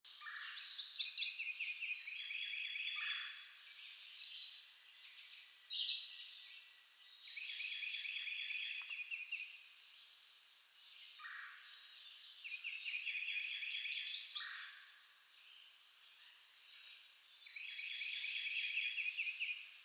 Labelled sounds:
American Redstart (Setophaga ruticilla)
- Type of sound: song
- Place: Greer Crossing Campground, Mark Twain NF, Missouri, United States
- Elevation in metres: 180
- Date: 2023-05-10 08:21